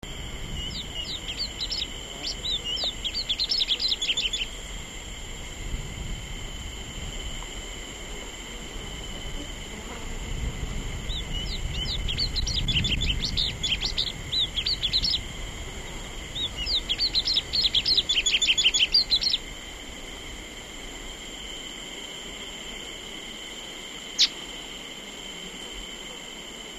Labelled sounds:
Plumbeous Seedeater (Sporophila plumbea)
- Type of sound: song
- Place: Aguará Ñu, Canindeyú, Paraguay
- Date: 1997-12-16